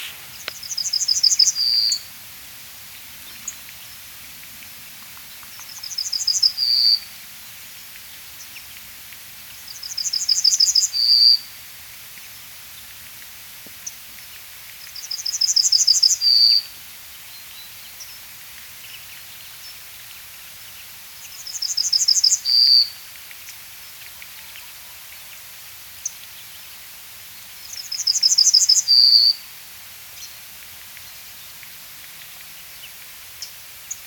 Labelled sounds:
Yellowhammer (Emberiza citrinella)
- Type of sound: call, song
- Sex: male
- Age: adult
- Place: Kupinec, Općina Klinča Sela, Zagreb County, Croatia
- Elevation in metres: 130
- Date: 2024-02-14 09:30